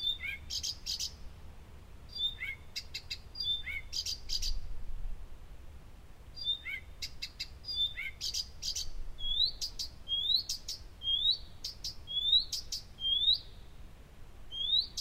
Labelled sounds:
Blyth's Reed Warbler (Acrocephalus dumetorum)
- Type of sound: song